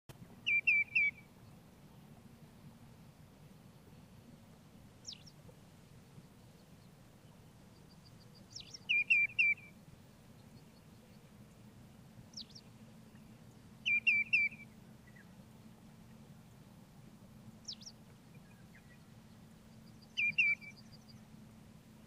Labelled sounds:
Common Greenshank (Tringa nebularia)
- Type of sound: call
- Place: Oder-Spree (near Spreenhagen), Brandenburg, Germany
- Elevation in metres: 40
- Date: 2015-07-12 05:01